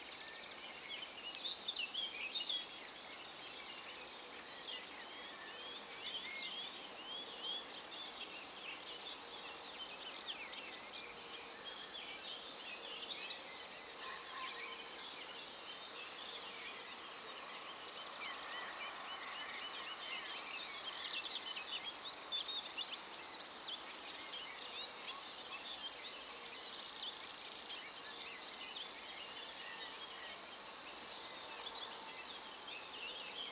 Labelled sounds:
Savi's Warbler (Locustella luscinioides)